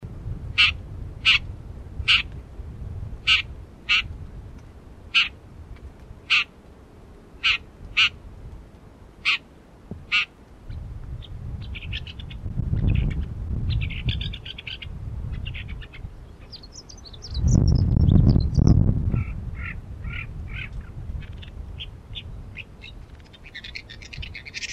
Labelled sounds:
Brown Shrike (Lanius cristatus)
- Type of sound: call, song
- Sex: male
- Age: adult
- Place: Kuda, Irkutsky District, Irkutsk Oblast, Russian Federation
- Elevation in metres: 480
- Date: 2013-05-23 12:30